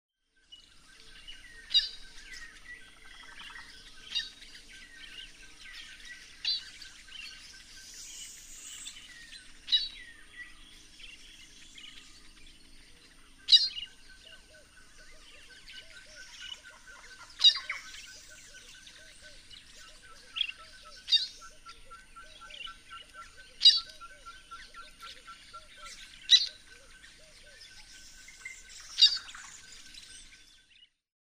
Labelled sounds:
Fanti Drongo (Dicrurus atactus)
- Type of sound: call
- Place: Atewa Range, Sagyimase, Ghana
- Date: 2022-03-11 08:30